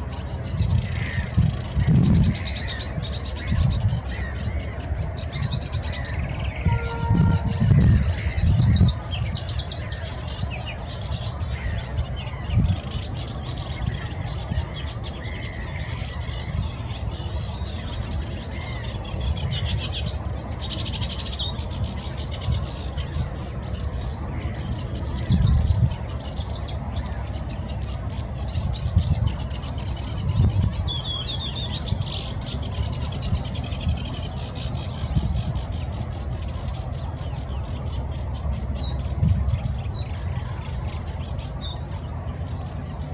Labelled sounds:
Sedge Warbler (Acrocephalus schoenobaenus)
- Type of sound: song